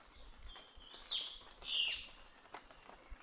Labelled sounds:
Black-billed Scythebill (Campylorhamphus falcularius)
- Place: Tapiraí, São Paulo, Brazil
- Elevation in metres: 650
- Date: 2021-01-03 07:30